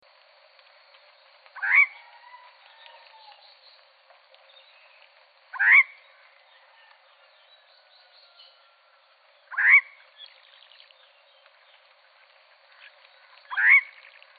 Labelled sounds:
Black-hooded Oriole (Oriolus xanthornus)
- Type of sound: call, song
- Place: Aldona, North Goa, Goa, India
- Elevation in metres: 0
- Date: 2012-05-11 09:47